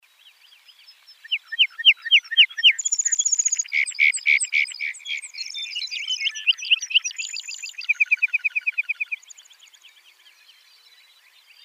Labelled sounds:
Lark Bunting (Calamospiza melanocorys)
- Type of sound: flight song, song
- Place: Pawnee National Grassland, Colorado, United States
- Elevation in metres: 1500
- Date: 2014-06-04 06:47
- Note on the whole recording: fifth recording location for this species this morning